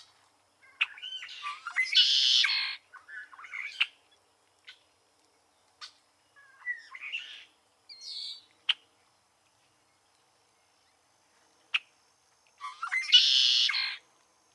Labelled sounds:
Red-winged Blackbird (Agelaius phoeniceus)